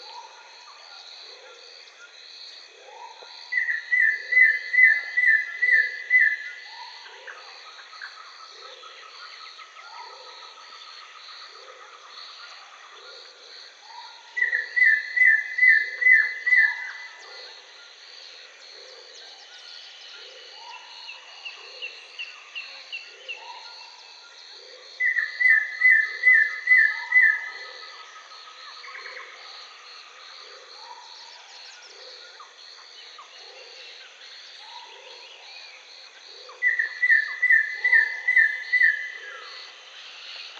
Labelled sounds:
Goeldi's Antbird (Percnostola goeldii)
- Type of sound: song
- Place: 7km north of Sta. Rosa del Abuná, Departamento de Pando, Bolivia
- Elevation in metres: 190
- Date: 2021-10-05 17:45
- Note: In large bamboo field under some tall trees